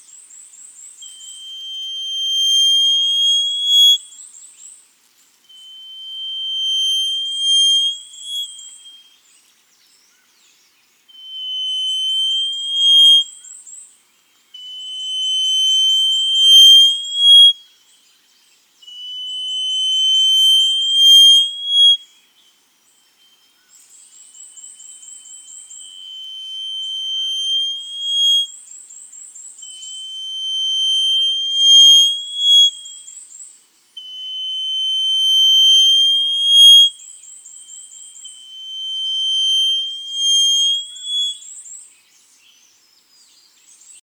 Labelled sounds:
Black-and-gold Cotinga (Lipaugus ater)
- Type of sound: song